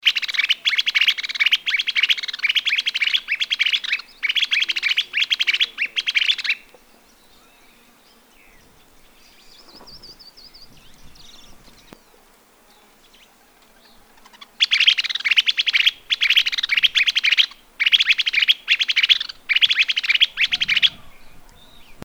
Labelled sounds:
Greater Wagtail-Tyrant (Stigmatura budytoides)
- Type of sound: canto
- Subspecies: gracilis
- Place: Sítio Pau Preto, Potengi-CE, Ceará, Brazil
- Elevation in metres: 560
- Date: 2016-02-05 11:20
- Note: habitat:Mata Seca; recorder:Sony PCM-M10; microphone:Sennheiser ME-066; volume setting:5.; weather:Ensolarado